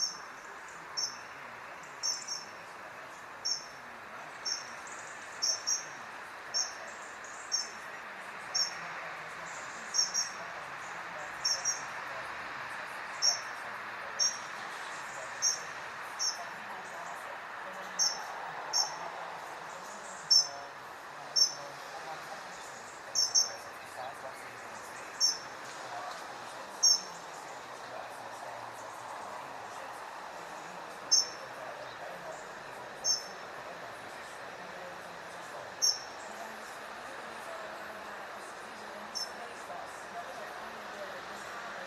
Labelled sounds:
Dunnock (Prunella modularis)
- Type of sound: call